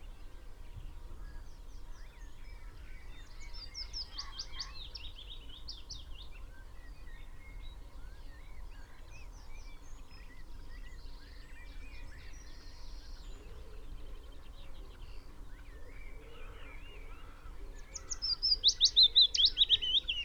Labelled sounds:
Willow Warbler (Phylloscopus trochilus)
- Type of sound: song